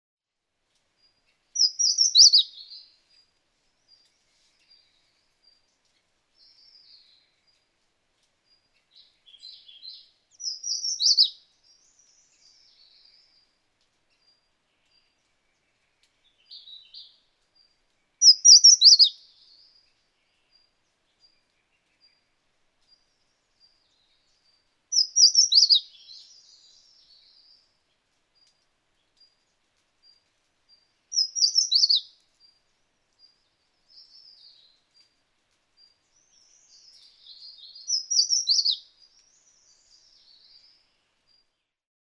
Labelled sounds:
Chestnut-headed Tesia (Cettia castaneocoronata)
- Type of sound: song
- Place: Sau Kharak, Uttarakhand, India
- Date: 2019-07-10 10:01